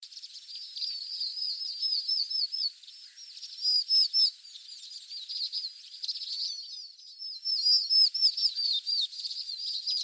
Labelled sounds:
Vinous-throated Parrotbill (Sinosuthora webbiana)
- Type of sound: call
- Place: Seosan-si, Chungcheongnam-do, South Korea
- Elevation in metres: 10
- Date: 2014-09-05 18:30
- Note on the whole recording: various calls from flock of 25 given from reed bed at dusk. Different flock than XC194383